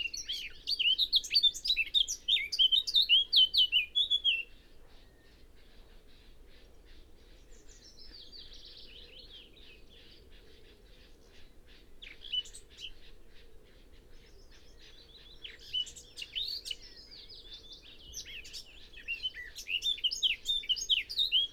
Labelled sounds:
Eurasian Blackcap (Sylvia atricapilla)
- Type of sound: song